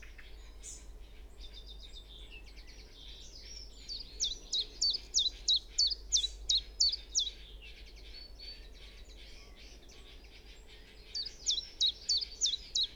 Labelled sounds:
Common Chiffchaff (Phylloscopus collybita)
- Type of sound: song